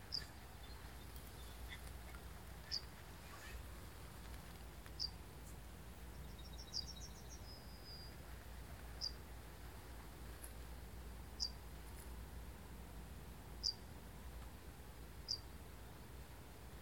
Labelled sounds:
Corn Bunting (Emberiza calandra)
- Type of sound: call
- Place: Benátky nad Jizerou, Mladá Boleslav District, Central Bohemian Region, Czech Republic
- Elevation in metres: 220
- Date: 2016-07-19 07:30